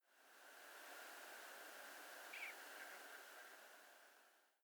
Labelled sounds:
Little Bittern (Ixobrychus minutus)
- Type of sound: flight call, nocturnal flight call
- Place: Tychy Hetmańska (near Tychy), Tychy, śląskie, Poland
- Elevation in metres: 260
- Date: 2020-08-03 21:43